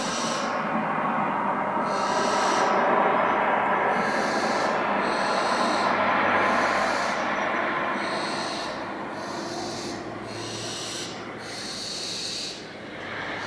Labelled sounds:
Western Barn Owl (Tyto alba)